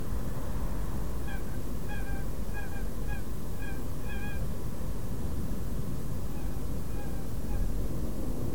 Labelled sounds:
Eurasian Coot (Fulica atra)
- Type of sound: flight call, nocturnal flight call
- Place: Great Britain (near Hunmanby), North Yorkshire, England, United Kingdom
- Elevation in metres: 60
- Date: 2021-02-28 21:39